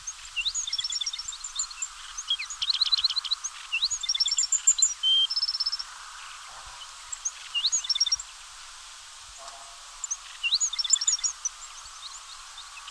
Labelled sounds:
Black-throated Sparrow (Amphispiza bilineata)